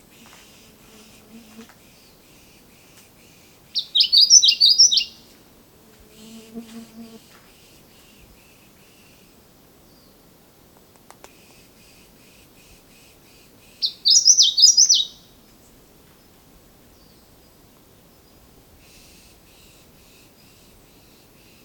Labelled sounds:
Alström's Warbler (Phylloscopus soror)
- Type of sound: song